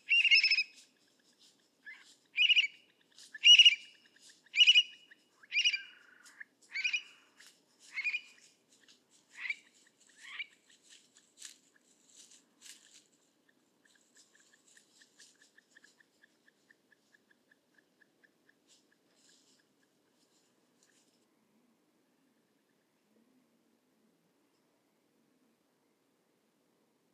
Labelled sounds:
Eurasian Stone-curlew (Burhinus oedicnemus)